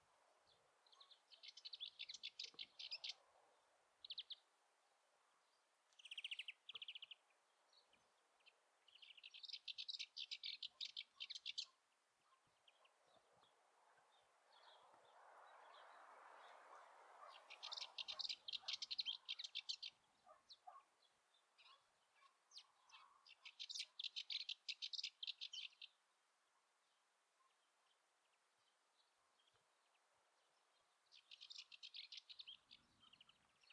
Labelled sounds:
Cyprus Warbler (Curruca melanothorax)
- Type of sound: song
- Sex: male
- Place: Cape Greco, Famagusta, Cyprus
- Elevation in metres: 30
- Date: 2018-03-09 09:00